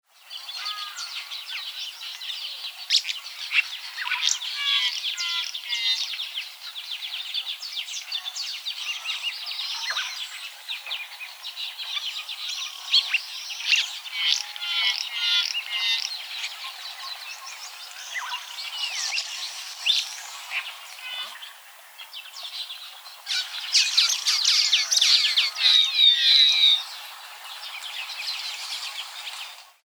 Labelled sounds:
Lesser Striped Swallow (Cecropis abyssinica)
- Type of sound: call, song
- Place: Lake Mburo National Park, Kiruhura, Western Region, Uganda
- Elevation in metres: 1300
- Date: 2015-02-23 07:25
- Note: Two or three individuals among a large flock. Habitat: accacia savanna